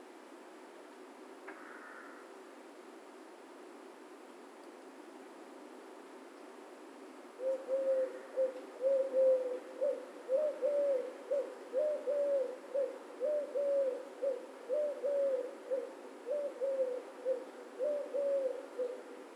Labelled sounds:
Eurasian Collared Dove (Streptopelia decaocto)
- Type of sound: song